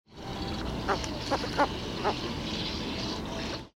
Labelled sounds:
Western Cattle Egret (Bubulcus ibis)